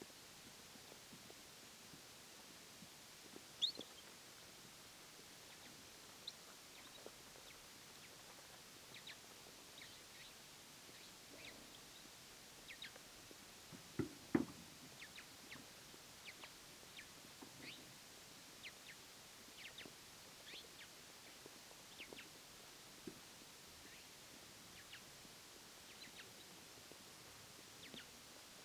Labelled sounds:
Twite (Linaria flavirostris)